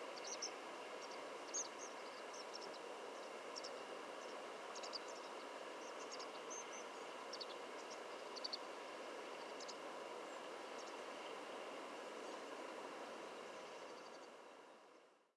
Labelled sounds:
White Wagtail (Motacilla alba)